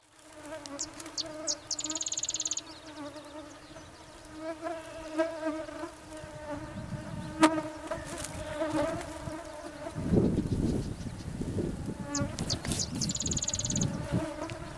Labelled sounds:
Sedge Wren (Cistothorus stellaris)
- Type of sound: song
- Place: Peterborough, Peterborough County, Ontario, Canada
- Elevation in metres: 220
- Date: 2015-05-27 08:30
- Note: Sedge Wren singing from...somewhat extensive (for this part of the world) sedge pocket in vast cattail marsh